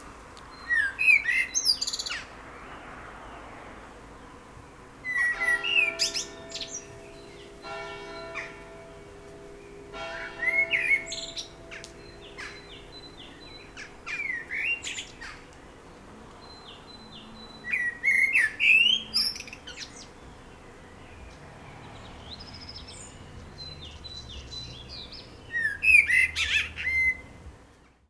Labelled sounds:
Common Blackbird (Turdus merula)
- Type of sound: song